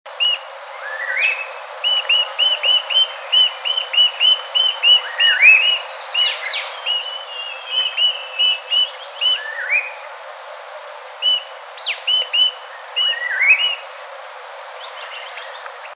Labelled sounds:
White-browed Nuthatch (Sitta victoriae)
- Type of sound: song
- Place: Mindat, Chin State, Myanmar
- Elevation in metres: 2600
- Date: 2018-04-04 11:00